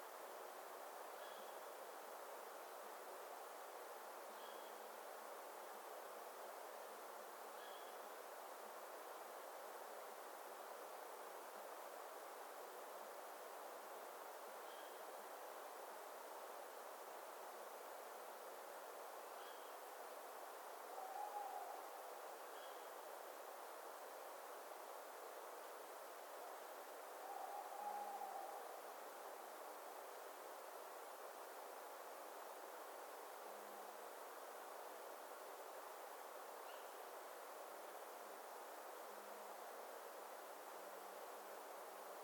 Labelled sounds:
Tawny Owl (Strix aluco)